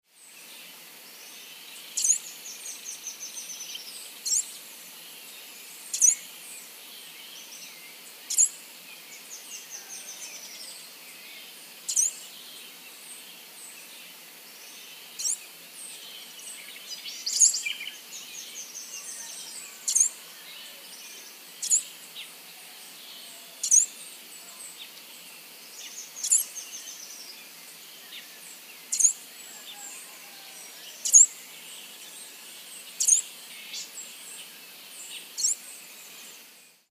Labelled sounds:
Swallow Tanager (Tersina viridis)
- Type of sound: call
- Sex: male
- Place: Mindo, Pichincha, Ecuador
- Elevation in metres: 1200
- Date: 2013-12-05 06:56
- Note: One male calling from a high perch. Habitat: fields, shrubs and secondary forest